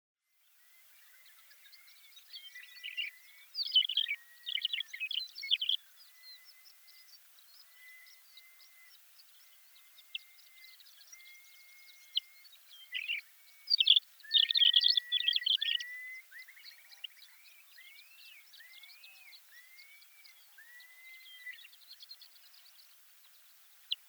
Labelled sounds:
Thick-billed Longspur (Rhynchophanes mccownii)
- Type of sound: call, flight call, song
- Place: Dillon, Beaverhead County, Montana, United States
- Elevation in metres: 1600
- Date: 2011-06-05 05:57
- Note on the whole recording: loud call at end in flight